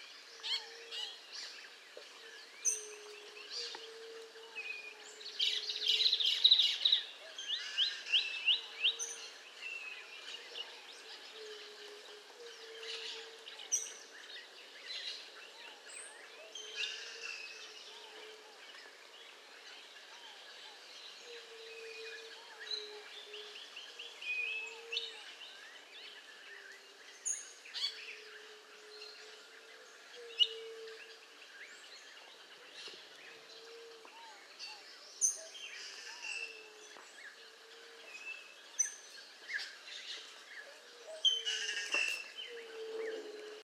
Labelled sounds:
Streak-backed Oriole (Icterus pustulatus)